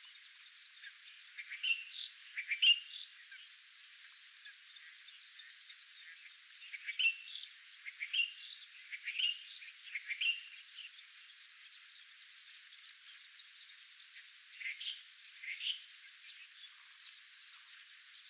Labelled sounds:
Clamorous Reed Warbler (Acrocephalus stentoreus)
- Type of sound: song